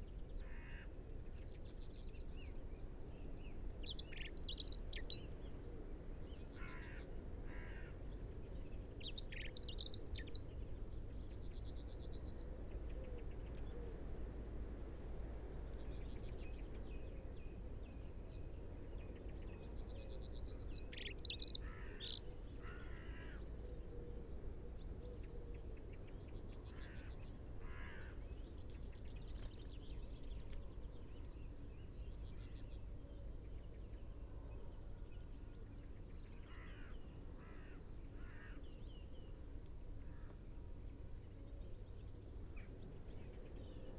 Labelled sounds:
Dunnock (Prunella modularis)
- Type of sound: song